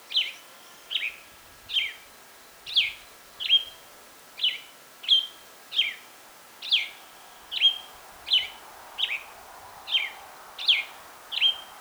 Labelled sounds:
Grey Vireo (Vireo vicinior)
- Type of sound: song
- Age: adult
- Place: Pleasant View, Montezuma County, Colorado, United States
- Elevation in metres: 1700
- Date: 2023-05-21 12:56
- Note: A Gray [Grey] Vireo, Vireo vicinior, singing steadily from a piñon pine in small canyon along County Road G. Sunny and warm, but with thunderheads off to the east